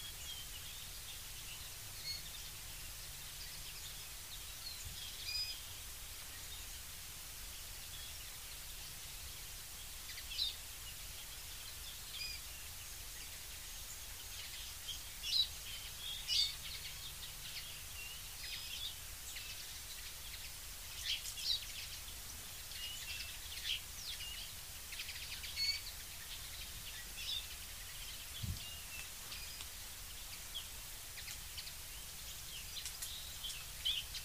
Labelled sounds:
Common Linnet (Linaria cannabina)